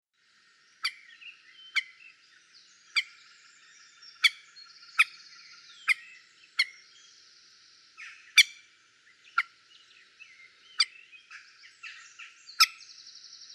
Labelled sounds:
Common Moorhen (Gallinula chloropus)
- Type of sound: call
- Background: Winterkoning)
- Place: Kleiputten Stuivekenskerke, West-Vlaanderen, Belgium
- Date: 2007-04-29 09:10